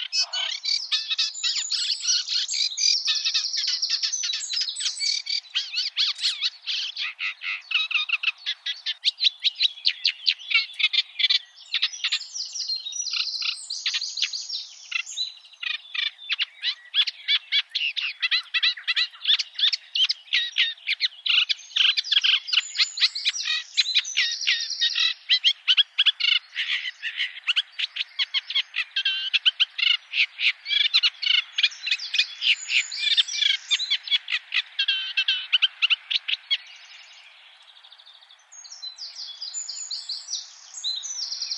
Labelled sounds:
Eurasian Reed Warbler (Acrocephalus scirpaceus)
- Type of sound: song